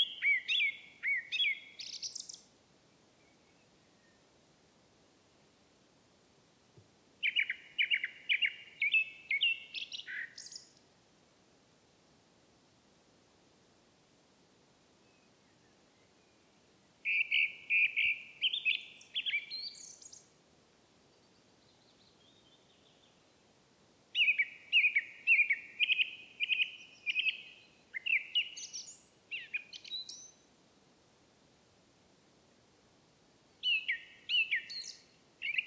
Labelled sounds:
Song Thrush (Turdus philomelos)
- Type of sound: song